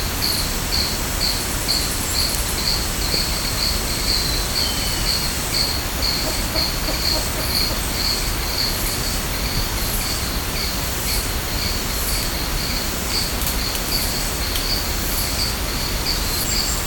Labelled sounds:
Madagascar Blue Pigeon (Alectroenas madagascariensis)
- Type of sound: song